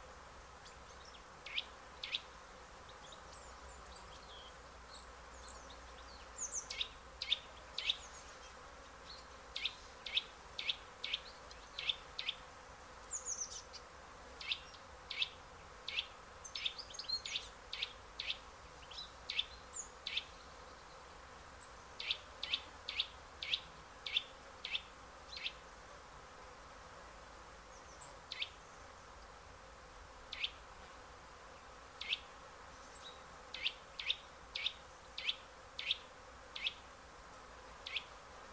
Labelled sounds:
Eurasian Nuthatch (Sitta europaea)
- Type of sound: call